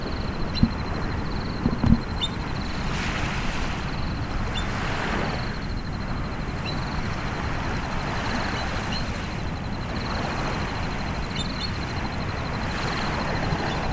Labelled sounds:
Beach Stone-curlew (Esacus magnirostris)
- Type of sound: call
- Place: Puaskanai, Tsoilik, New Hanover, Papua New Guinea
- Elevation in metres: 0
- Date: 2014-02-19 07:30
- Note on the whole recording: Puaskanai is an uninhabited islet just north of Tsoilik. It provides shelter for thousands of terns (Puaskanai translates to Tern Cay in the local language) and shorebirds. Three beach stone-curlews were seen wandering along the beach, calling quietly